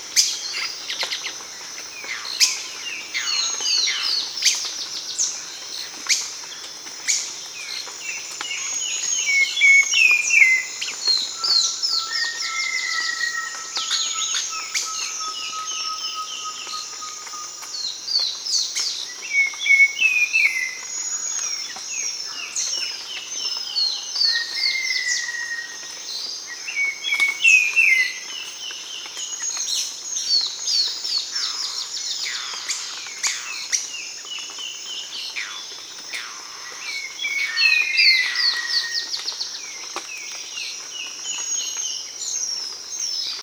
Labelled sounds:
Red-crowned Ant Tanager (Habia rubica)
- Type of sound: song